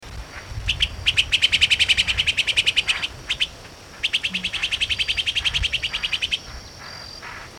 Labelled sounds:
Forbes's Blackbird (Anumara forbesi)
- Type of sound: song
- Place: Quebrangulo, Alagoas, Brazil
- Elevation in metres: 440
- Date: 2006-08-25 14:50